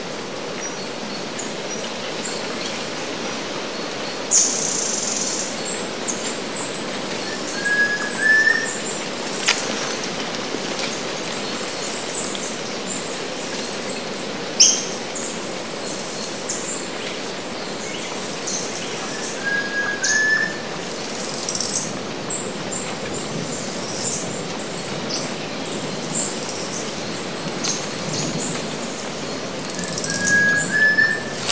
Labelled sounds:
Chestnut-crowned Antpitta (Grallaria ruficapilla)
- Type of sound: song